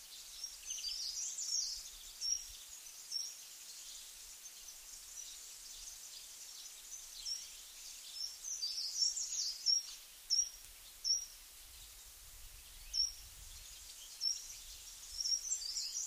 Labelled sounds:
Short-toed Treecreeper (Certhia brachydactyla)